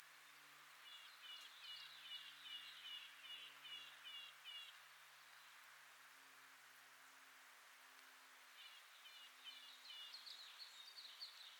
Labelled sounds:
Red-breasted Nuthatch (Sitta canadensis)
- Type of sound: call, song, courtship calls
- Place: Fort Collins, Larimer County, Colorado, United States
- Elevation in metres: 1600
- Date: 2016-04-11 09:30